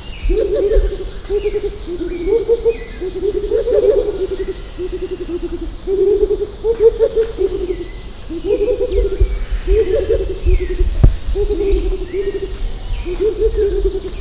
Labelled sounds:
Rufous Motmot (Baryphthengus martii)
- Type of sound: song